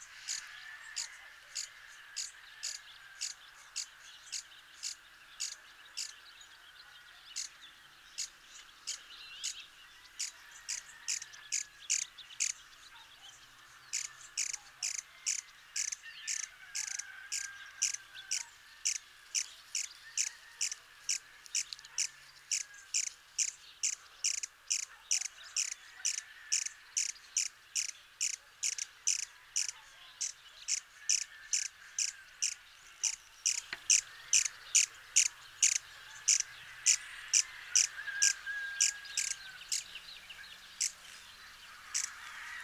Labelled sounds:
Berylline Hummingbird (Saucerottia beryllina)
- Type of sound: call